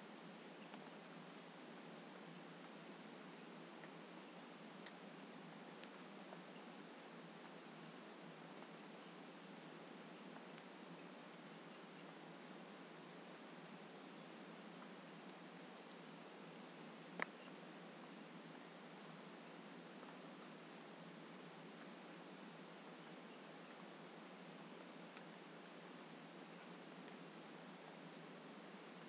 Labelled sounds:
White-browed Spinetail (Hellmayrea gularis)
- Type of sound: song